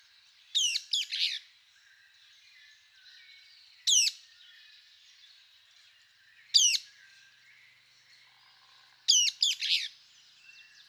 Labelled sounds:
Social Flycatcher (Myiozetetes similis)
- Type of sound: dawn song
- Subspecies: hesperis
- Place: San Pablo Etla, San Pablo Etla, Oaxaca, Mexico
- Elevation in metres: 1800
- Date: 2022-06-15 06:39